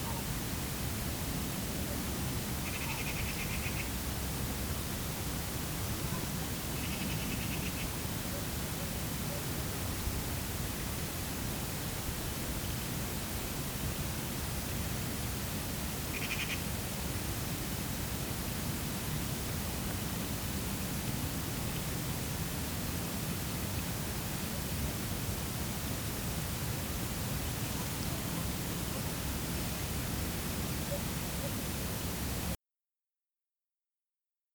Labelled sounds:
Eurasian Magpie (Pica pica)